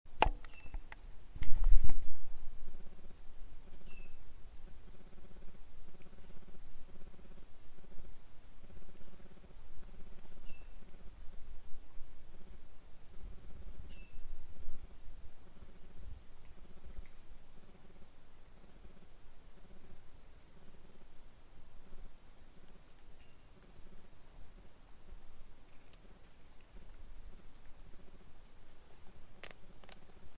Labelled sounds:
Cundinamarca Antpitta (Grallaria kaestneri)
- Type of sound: call
- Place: Cundinamarca: 5 km NNE Guayabetal, Monterredond-El Calvario Rd., Colombia
- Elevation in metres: 1900
- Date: 2017-01-01 09:30